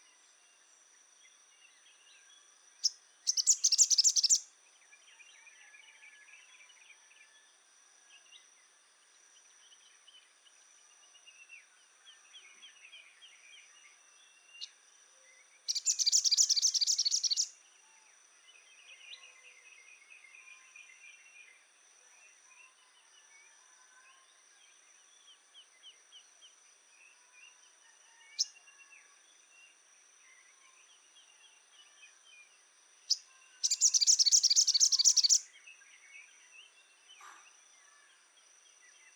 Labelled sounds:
Olive-backed Sunbird (Cinnyris jugularis)
- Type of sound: song